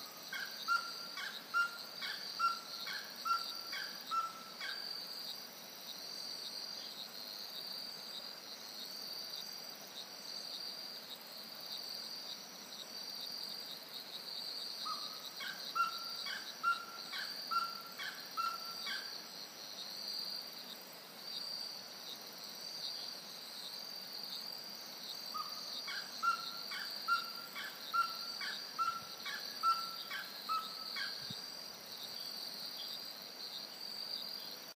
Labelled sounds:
Grey-cowled Wood Rail (Aramides cajaneus)
- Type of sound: song